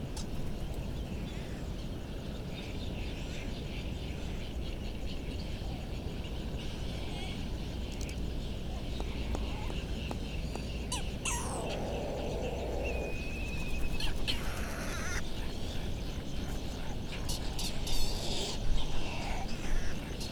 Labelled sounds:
Bonin Petrel (Pterodroma hypoleuca)